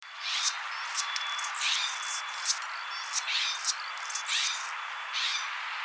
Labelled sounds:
Anna's Hummingbird (Calypte anna)
- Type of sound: song
- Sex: male
- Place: 2310 North Wygant Street, North Portland, Multnomah County, Oregon, United States
- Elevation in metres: 60
- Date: 2019-02-20 14:05